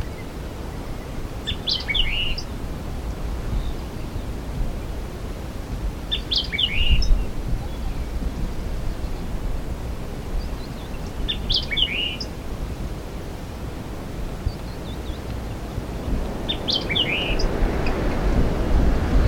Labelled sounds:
White-eyed Vireo (Vireo griseus)
- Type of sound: song